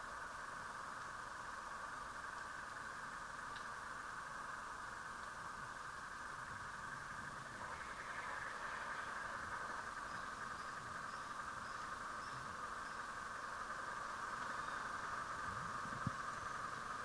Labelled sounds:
Greater Ani (Crotophaga major)
- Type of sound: song